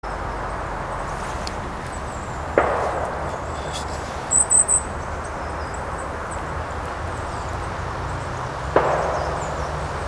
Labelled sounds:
Goldcrest (Regulus regulus)
- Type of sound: call
- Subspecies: regulus
- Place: Cheboksary, gorod Cheboksary, Республика Чувашская - Чувашия, Russian Federation
- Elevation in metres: 190
- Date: 2016-10-01 10:00